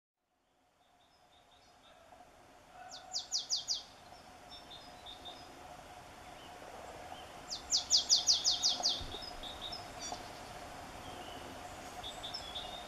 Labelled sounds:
Marsh Tit (Poecile palustris)
- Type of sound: song
- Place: La Garrotxa (near Olot), Girona, Catalunya, Spain
- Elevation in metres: 440
- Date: 2017-02-11 14:00